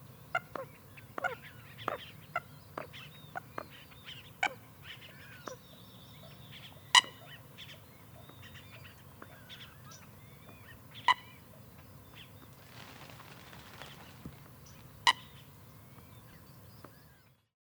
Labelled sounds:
American Coot (Fulica americana)
- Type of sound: call